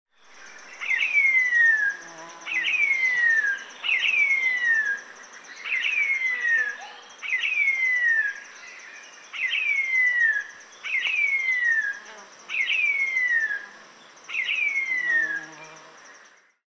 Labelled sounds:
Honeyguide Greenbul (Baeopogon indicator)